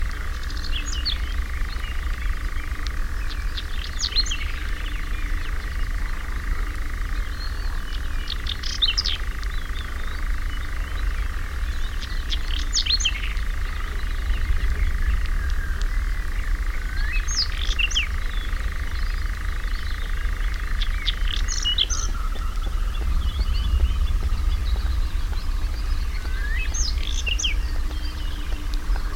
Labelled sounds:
European Nightjar (Caprimulgus europaeus)
- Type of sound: song
- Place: Ahlen-Falkenberger Moor, Lower Saxony, Germany
- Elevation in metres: 0
- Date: 2023-06-05 00:00
- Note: with singing winchat